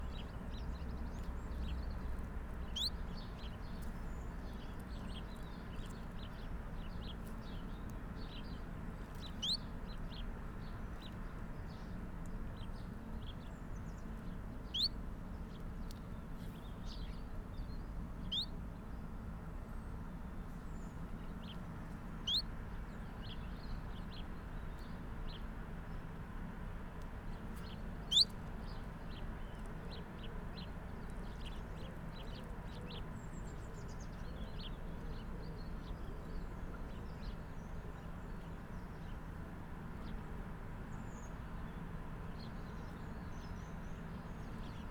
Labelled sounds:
Willow Warbler (Phylloscopus trochilus)
- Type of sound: call
- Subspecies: trochilus
- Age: adult
- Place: Ryedale District, (near Helperthorpe), North Yorkshire, England, United Kingdom
- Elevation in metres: 80
- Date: 2020-09-02 08:08